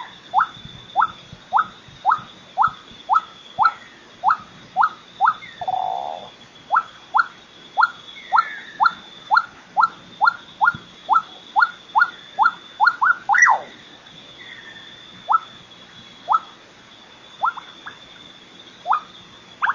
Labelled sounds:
Pauraque (Nyctidromus albicollis)
- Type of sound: calls? song?